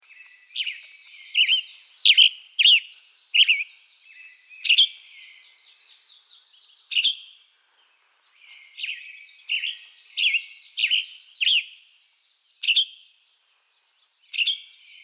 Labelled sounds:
Western Tanager (Piranga ludoviciana)
- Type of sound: dawn song
- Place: Hannagan Meadow region, Greenlee County, Arizona, United States
- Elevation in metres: 2700
- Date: 2019-05-30 04:44